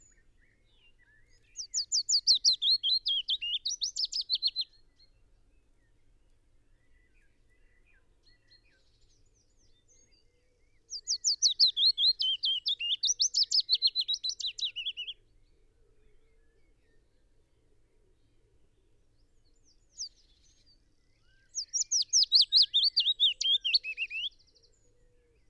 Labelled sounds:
Willow Warbler (Phylloscopus trochilus)
- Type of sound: song
- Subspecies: trochilus
- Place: Ryedale District, (near Helperthorpe), North Yorkshire, England, United Kingdom
- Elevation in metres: 80
- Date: 2019-05-18 05:26